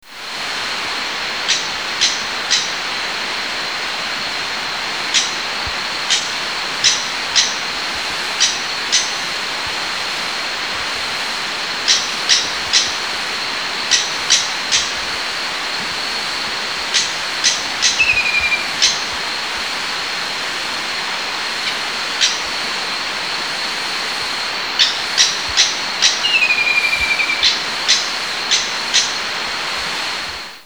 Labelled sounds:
Red-crowned Ant Tanager (Habia rubica)
- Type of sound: call
- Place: Rio Semayo, PN Amboro, Bolivia
- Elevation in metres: 500
- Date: 1993-08-01